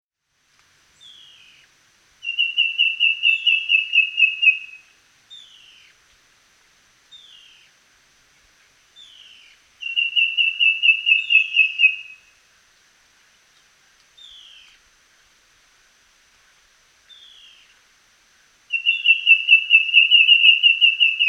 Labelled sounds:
Allpahuayo Antbird (Percnostola arenarum)
- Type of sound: call, song
- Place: Allpahuayo - Mishana Reserve, Loreto, Peru
- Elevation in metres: 120
- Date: 2010-07-20 7:15